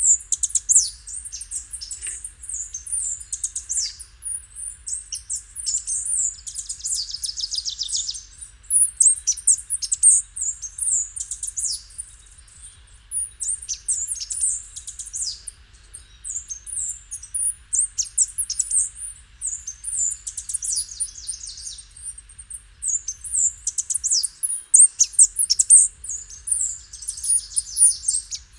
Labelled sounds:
Green-striped Brushfinch (Arremon virenticeps)
- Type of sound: song
- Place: Mex DF entrance Desierto de los Leones, Mexico
- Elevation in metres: 2900
- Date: 2018-05-27 08:30
- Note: wildtronics mono amplified Tascam DR05 Audacity normalize -2 db and Aufilter